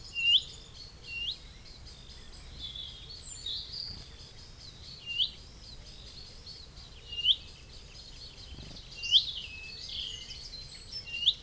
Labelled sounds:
Willow Warbler (Phylloscopus trochilus)